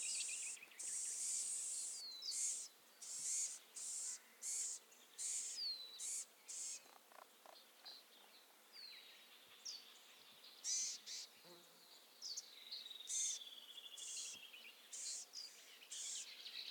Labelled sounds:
Black-tailed Gnatcatcher (Polioptila melanura)